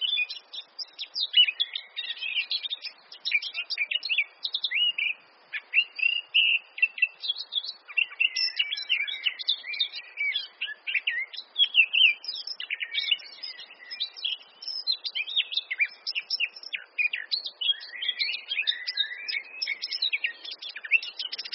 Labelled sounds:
Eurasian Blackcap (Sylvia atricapilla)
- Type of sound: song